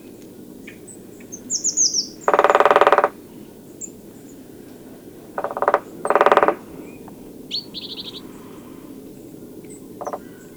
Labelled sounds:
Lesser Spotted Woodpecker (Dryobates minor)
- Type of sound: drumming